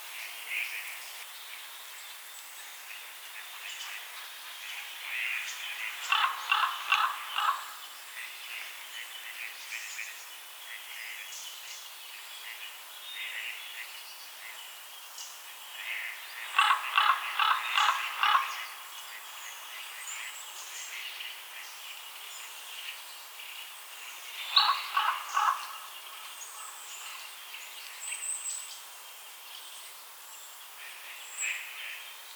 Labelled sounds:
Northern Raven (Corvus corax)